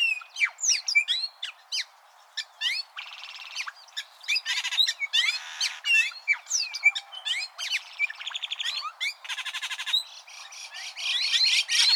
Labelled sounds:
Austral Blackbird (Curaeus curaeus)
- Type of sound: song